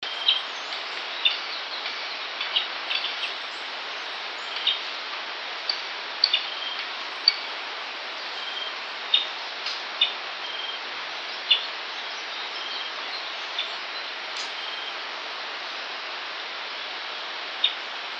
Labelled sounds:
Tooth-billed Tanager (Piranga lutea)
- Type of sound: call
- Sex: male
- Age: adult
- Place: El Eden del Combeima, Ibagué, Tolima, Colombia
- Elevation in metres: 1600
- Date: 2022-11-19 10:11